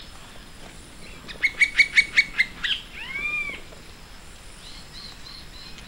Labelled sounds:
Spot-breasted Woodpecker (Colaptes punctigula)